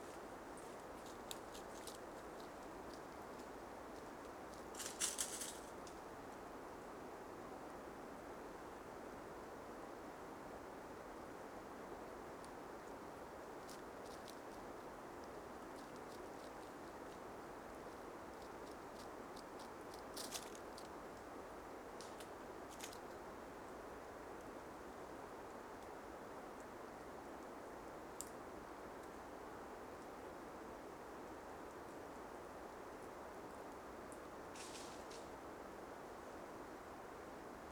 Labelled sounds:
Ural Owl (Strix uralensis)
- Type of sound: song